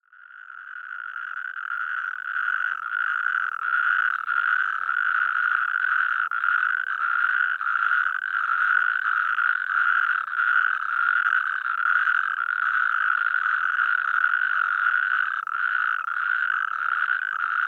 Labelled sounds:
Natterjack Toad (Epidalea calamita)
- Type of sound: advertisement call
- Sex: male
- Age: adult
- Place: Torupa Flo, Simrishamn Municipality, Skåne County, Sweden
- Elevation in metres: 20
- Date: 2022-05-16 22:30
- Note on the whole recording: SNR 58db (ISO/ITU). Chorus of many frogs calling